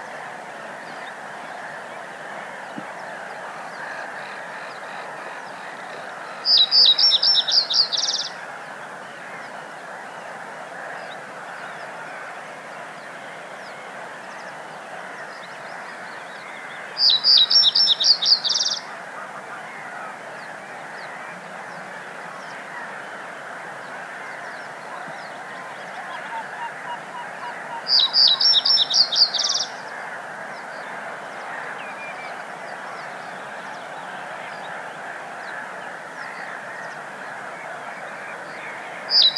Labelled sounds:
Common Reed Bunting (Emberiza schoeniclus)
- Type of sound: call